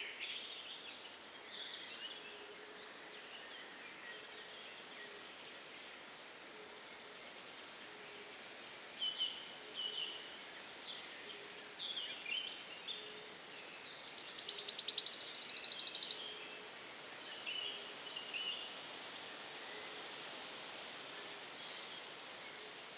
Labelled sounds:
Wood Warbler (Phylloscopus sibilatrix)
- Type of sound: song